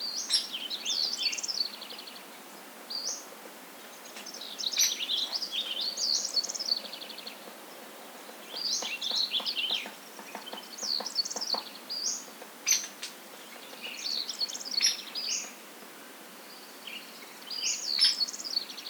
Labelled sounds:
Hairy Woodpecker (Leuconotopicus villosus)
- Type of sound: call